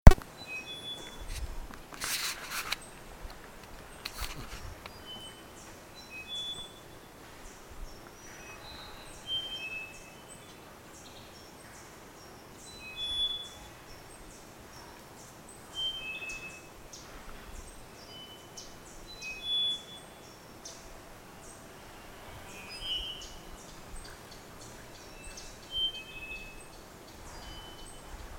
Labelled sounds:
Black-faced Solitaire (Myadestes melanops)
- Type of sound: song
- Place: Savegre Valley, Costa Rica
- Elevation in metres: 1300
- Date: 2019-03-03 09:30